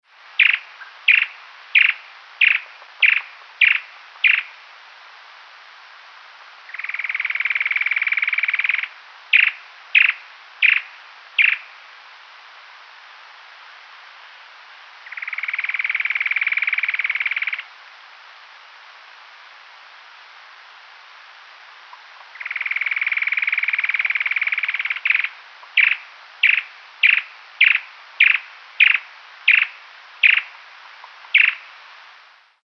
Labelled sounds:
Rusty-backed Antwren (Formicivora rufa)
- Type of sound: song
- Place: Yaguarete Forest, Paraguay
- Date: 2000-08-09